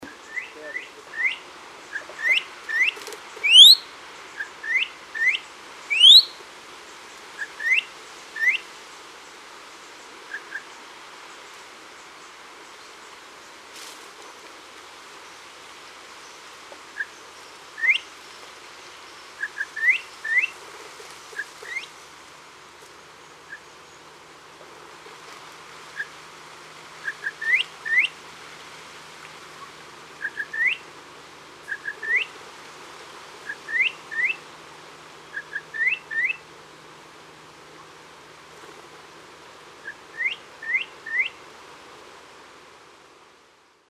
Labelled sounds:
Orange-backed Troupial (Icterus croconotus)
- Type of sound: call
- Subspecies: croconotus
- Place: Santarém, Pará, Brazil
- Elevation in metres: 7
- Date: 2000-11-28 09:05